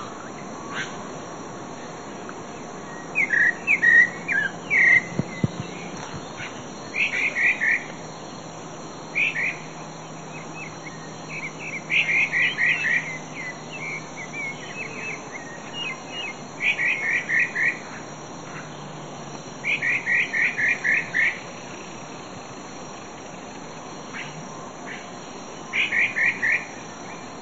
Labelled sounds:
Pale-breasted Thrush (Turdus leucomelas)
- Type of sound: song